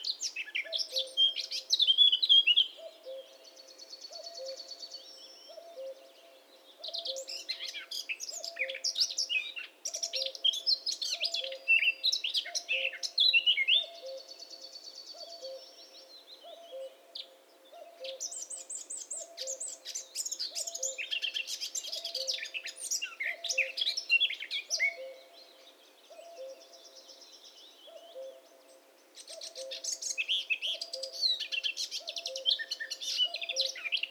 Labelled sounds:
Eurasian Blackcap (Sylvia atricapilla)
- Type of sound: song